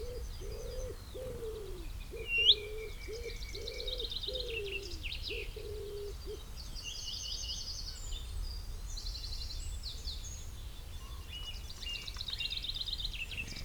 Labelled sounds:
Willow Warbler (Phylloscopus trochilus)
- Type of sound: call